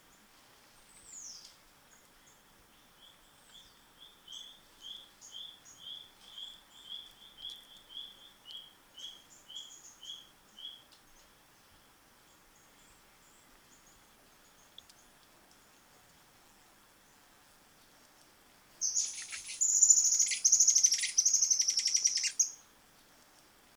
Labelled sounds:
Roraiman Flycatcher (Myiophobus roraimae)